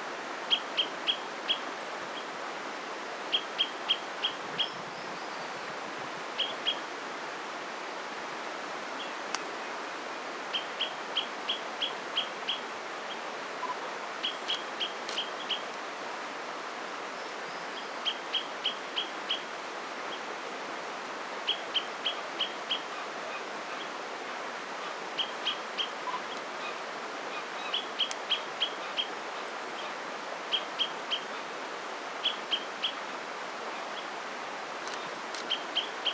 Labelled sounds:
Smoke-colored Pewee (Contopus fumigatus)
- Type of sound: call